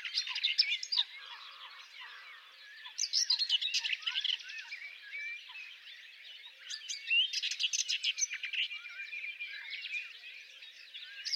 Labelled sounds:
Common Whitethroat (Curruca communis)
- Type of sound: song